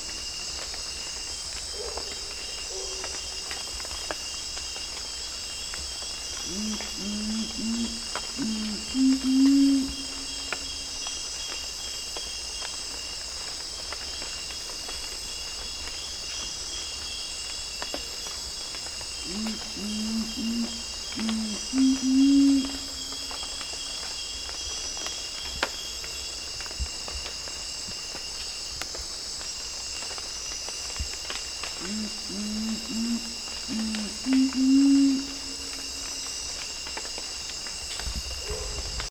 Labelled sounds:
Nocturnal Curassow (Nothocrax urumutum)
- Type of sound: song